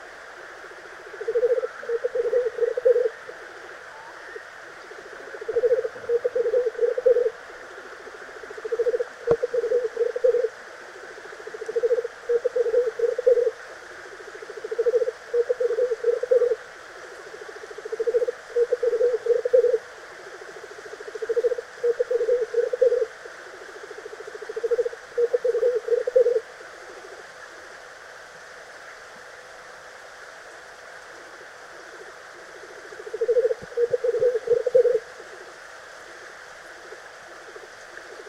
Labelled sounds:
Black Grouse (Lyrurus tetrix)
- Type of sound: song
- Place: Kvaløya, Tromsø, Troms, Norway
- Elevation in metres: 440
- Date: 2014-04-23 06:30
- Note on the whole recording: H6 Telinga stereo small parabola